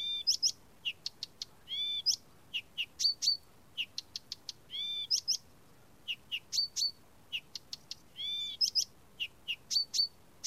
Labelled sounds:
Blyth's Reed Warbler (Acrocephalus dumetorum)
- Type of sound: song